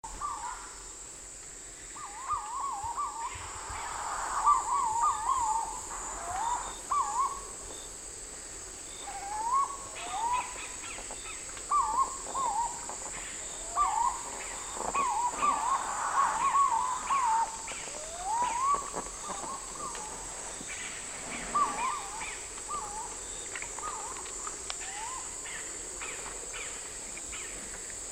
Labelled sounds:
Purple-throated Fruitcrow (Querula purpurata)
- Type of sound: song
- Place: Yarina Lodge, Rio Napo, Orellana, Ecuador
- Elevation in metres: 320
- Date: 2017-01-16 11:30
- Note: Flock of 5 birds, 15 meters up in trees overhanging small river. Very distant Howler Monkeys also heard. Recording unmodified